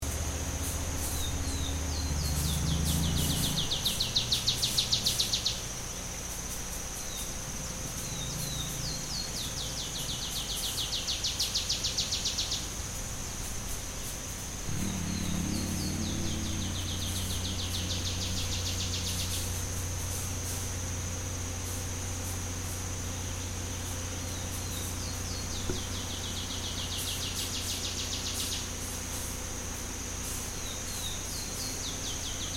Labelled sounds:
Buff-rumped Warbler (Myiothlypis fulvicauda)
- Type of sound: song
- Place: Guaduas, Cundinamarca, Colombia
- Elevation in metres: 1200
- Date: 2017-04-12 07:00
- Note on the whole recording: Male seen foraging near a stream at forest edge in premontane forest. Recording distance was 10 meters. The cut was filtered and amplified ( 6 db)